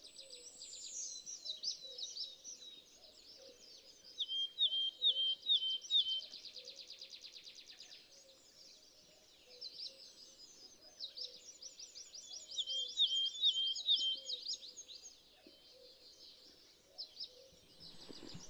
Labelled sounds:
Willow Tit (Poecile montanus)
- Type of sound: song